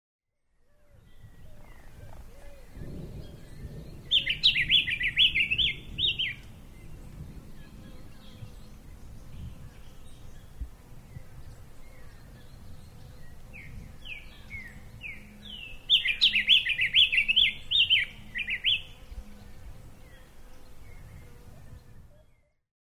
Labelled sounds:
Diademed Tanager (Stephanophorus diadematus)
- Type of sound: song
- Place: Campos do Jordão, São Paulo, Brazil
- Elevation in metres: 1800
- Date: 2012-12-30 17:30